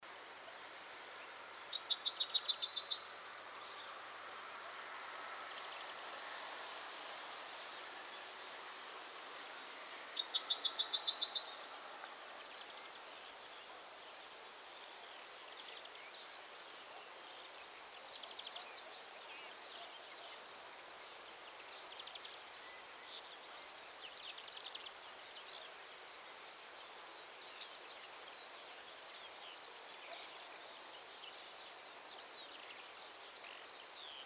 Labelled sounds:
Corn Bunting (Emberiza calandra)
- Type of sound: song
- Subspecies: calandra
- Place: Bebertal, Sachsen-Anhalt, Germany
- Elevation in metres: 100
- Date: 2008-06-27 20:00
- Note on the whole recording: mixed singer (Emberiza calandra + Emberiza citrinella)